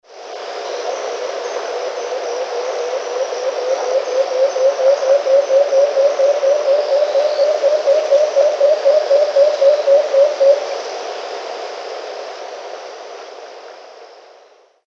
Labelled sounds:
Chestnut-throated Huet-huet (Pteroptochos castaneus)
- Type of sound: song
- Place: Valle Las Trancas, IX Region, Chile
- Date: 2005-11-18